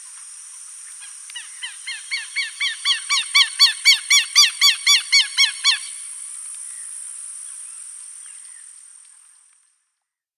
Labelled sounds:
Southern Lapwing (Vanellus chilensis)
- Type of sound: flight call
- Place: Reserva Ecológica de Guapi Açu (REGUA), RJ, Brazil
- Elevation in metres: 30
- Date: 2015-08-23 16:00